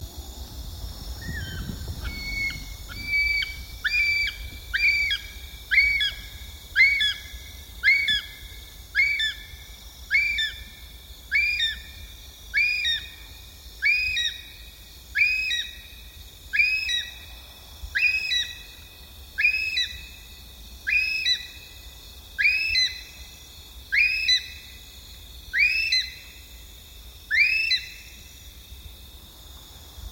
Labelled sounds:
North Island Brown Kiwi (Apteryx mantelli)
- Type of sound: call
- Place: Te Tii, Far North District, Northland, New Zealand
- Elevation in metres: 40
- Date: 2020-01-17 22:30